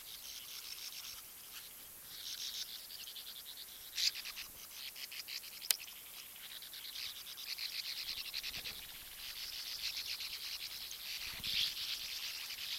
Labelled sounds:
Sand Martin (Riparia riparia)